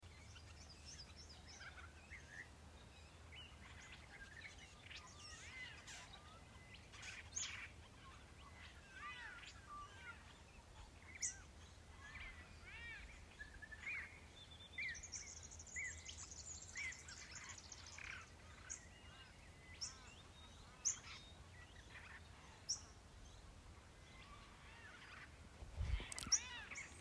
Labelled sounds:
White-browed Babbler (Pomatostomus superciliosus)
- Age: adult
- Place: Glenalbyn, Loddon Shire, Victoria, Australia
- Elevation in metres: 400
- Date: 2022-11-17 09:00
- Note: At least two birds calling from bushes